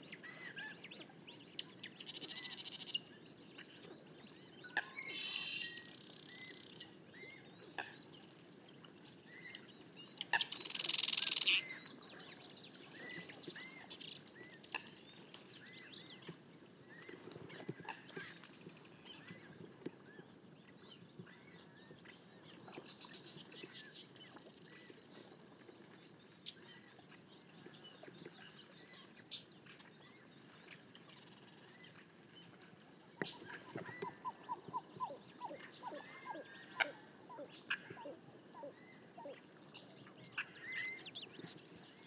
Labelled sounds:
Pied-billed Grebe (Podilymbus podiceps)
- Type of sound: song